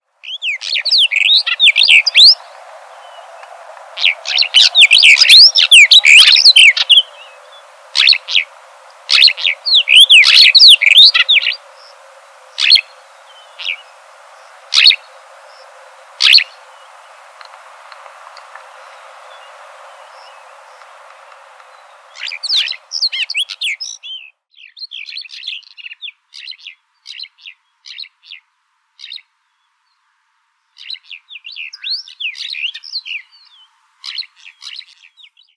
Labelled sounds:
Mountain Wheatear (Myrmecocichla monticola)
- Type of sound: call
- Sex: male
- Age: adult
- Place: JB Marks Local Municipality (near Potchefstroom), Southern DC, North West, South Africa
- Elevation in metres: 1400
- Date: 2020-12-10 16:30
- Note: Two birds calling from fence surrounding old mine. Then same birds calling from further away